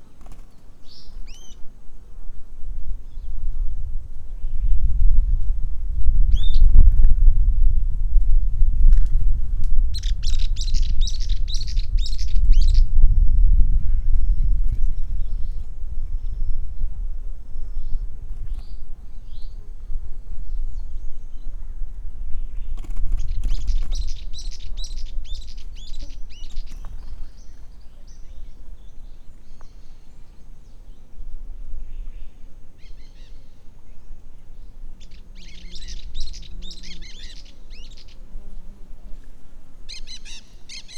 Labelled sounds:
Drab Water Tyrant (Ochthornis littoralis)
- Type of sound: song